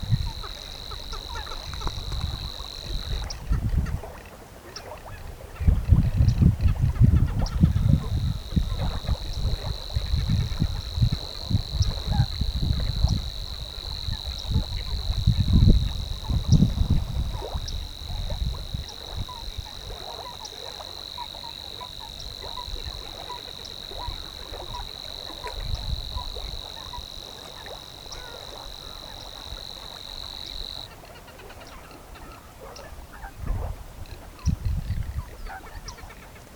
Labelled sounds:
Savi's Warbler (Locustella luscinioides)
- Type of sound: song